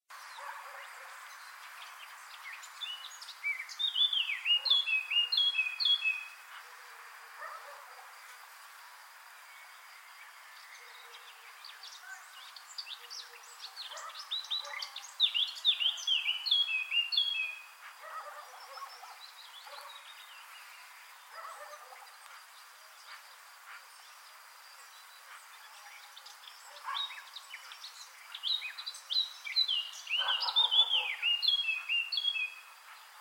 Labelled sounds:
Eurasian Blackcap (Sylvia atricapilla)
- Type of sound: song
- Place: Mława (near Mlawa), Mława County, Mazowieckie, Poland
- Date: 2012-06-07 15:30